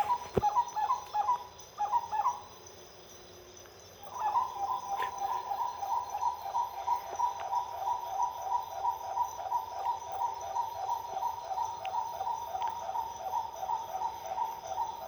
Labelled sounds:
Spot-winged Wood Quail (Odontophorus capueira)